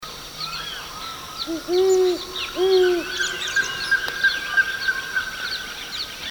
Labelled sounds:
Great Horned Owl (Bubo virginianus)
- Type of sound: song
- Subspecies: nacurutu
- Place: Ángel Sandoval, Santa Cruz Department, Bolivia
- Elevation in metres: 100
- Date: 2017-09-03 05:30